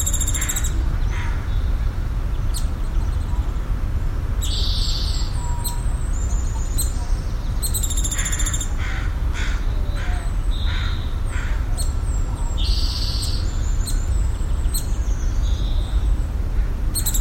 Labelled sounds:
Downy Woodpecker (Dryobates pubescens)